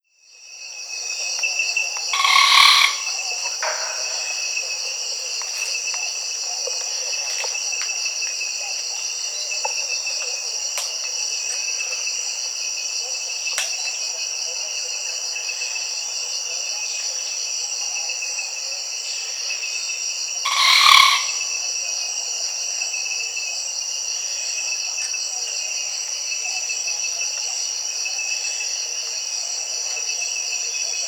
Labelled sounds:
Rufous-sided Broadbill (Smithornis rufolateralis)
- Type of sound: song
- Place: Kakum NP (walkway), Ghana
- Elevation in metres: 220
- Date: 2014-04-14 06:30
- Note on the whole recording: Tall forest